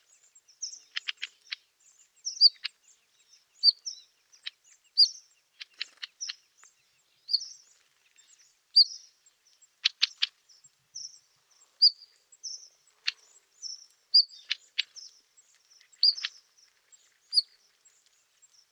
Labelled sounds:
Bluethroat (Luscinia svecica)